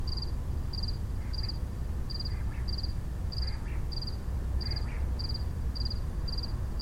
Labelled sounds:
Common Quail (Coturnix coturnix)
- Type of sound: nocturnal flight call
- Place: Fléron, Liège, Wallonie, Belgium
- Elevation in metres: 200
- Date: 2022-05-11 02:28